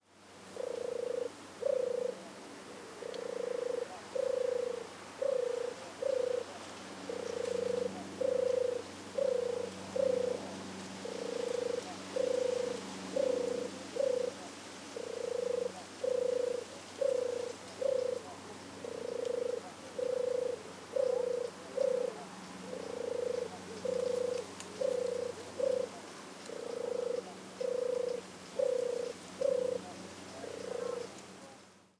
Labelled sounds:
European Turtle Dove (Streptopelia turtur)
- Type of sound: song
- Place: Cagnac-les-Mines, Tarn, Occitanie, France
- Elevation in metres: 320
- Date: 2017-07-20 19:45
- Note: Same bird as XC399795. High-pass filtered (250Hz, 12dB)